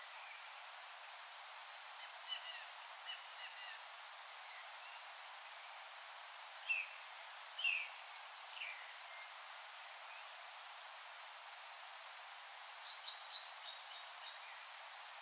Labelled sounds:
Song Thrush (Turdus philomelos)
- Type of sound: song